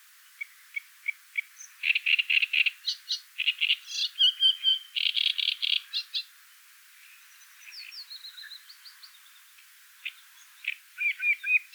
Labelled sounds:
Great Reed Warbler (Acrocephalus arundinaceus)
- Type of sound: song